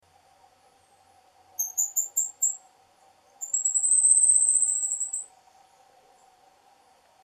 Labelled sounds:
Green-and-black Fruiteater (Pipreola riefferii)
- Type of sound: song
- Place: Mindo, San Miguel de los Bancos, Pichincha, Ecuador
- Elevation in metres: 2000
- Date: 2020-04-01 06:30